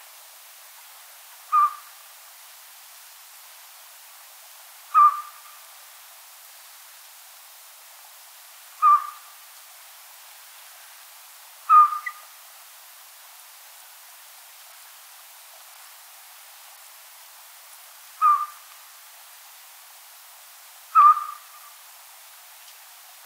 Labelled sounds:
Northern Pygmy Owl (Glaucidium californicum)
- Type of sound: song
- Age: adult
- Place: Swauk Prairie, Kittitas County, Washington, United States
- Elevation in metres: 750
- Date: 2020-12-14 07:14
- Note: Bird perched in evergreen tree while singing this song, then moved to a leafless deciduous tree, then flew off